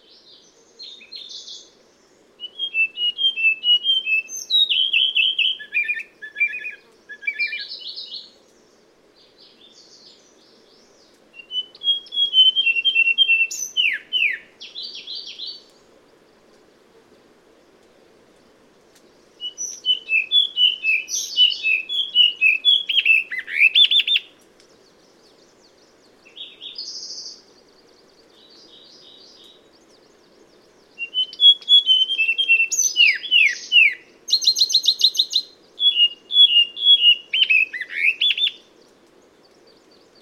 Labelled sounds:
Chinese Blue Flycatcher (Cyornis glaucicomans)
- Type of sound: song